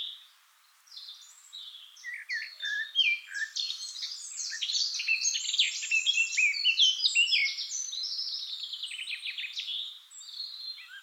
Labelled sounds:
Eurasian Blackcap (Sylvia atricapilla)